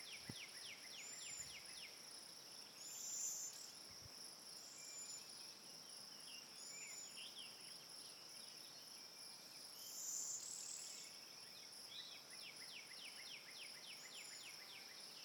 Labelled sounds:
Blue-winged Warbler (Vermivora cyanoptera)
- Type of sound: song
- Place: Cambridge, Hamilton Division, Ontario, Canada
- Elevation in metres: 280
- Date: 2018-06-03 10:00